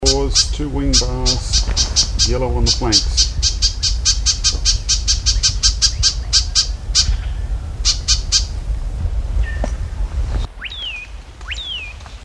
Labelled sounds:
White-eyed Vireo (Vireo griseus)
- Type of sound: song
- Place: San Gervasio, Cozumel, Quintana Roo, Mexico
- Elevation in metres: 10
- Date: 1995-01-11 10:00